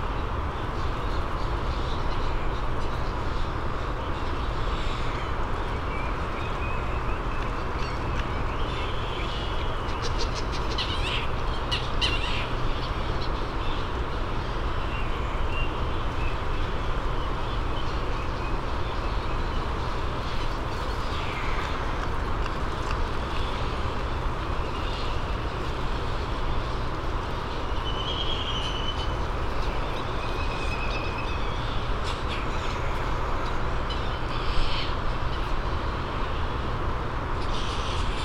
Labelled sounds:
Bonin Petrel (Pterodroma hypoleuca)